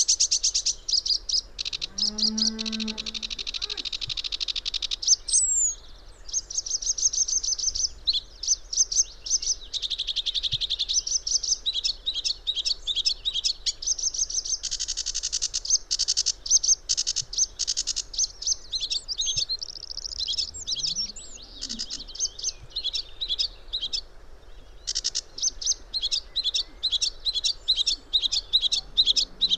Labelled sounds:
Sedge Warbler (Acrocephalus schoenobaenus)